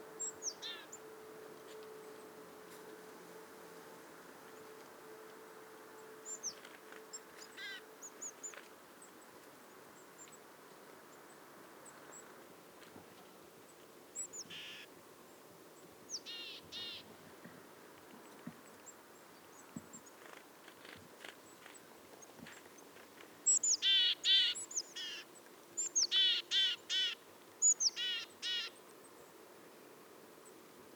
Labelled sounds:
Willow Tit (Poecile montanus)
- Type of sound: call